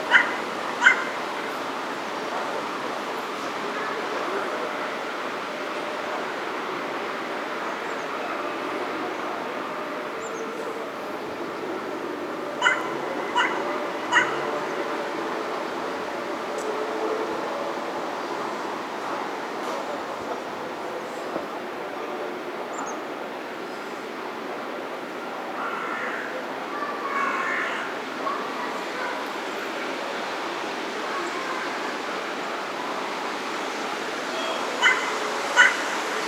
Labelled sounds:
Hooded Crow (Corvus cornix)
- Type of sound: aberrant
- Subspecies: cornix
- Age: adult, juvenile
- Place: Berlin-Kreuzberg, Mariannenplatz, Germany
- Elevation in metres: 40
- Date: 2024-02-14 16:15
- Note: Hooded crow (Corvus cornix): A member of a group of non-breeding Hooded crows perches in a lime tree and utters an unusual barking call. I'm not sure what this call means. Urban park enviroment with maple, poplar, basswood and plane trees, and also some bushes and lawns. OM System LS-P5; Normalized; NR: -15 dB; HPF and LPF applied; SNR-Quality: C (39 dB ISO / ITU). Weather: 8° C, slight wind sw, overcast sky with faint precipitation